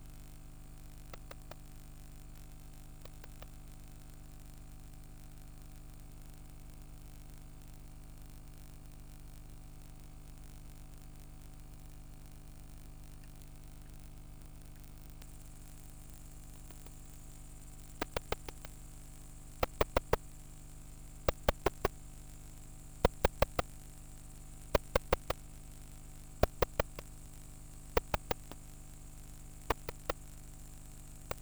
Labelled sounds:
Saw-tailed Bush-cricket (Barbitistes serricauda)
- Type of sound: calling song
- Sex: male
- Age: adult
- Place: Wallis, Salvan; Val d'En Haut, Switzerland
- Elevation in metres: 1450
- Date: 1994-07-25
- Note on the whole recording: Filename: base9401_250.wav; tape no.: Video 1990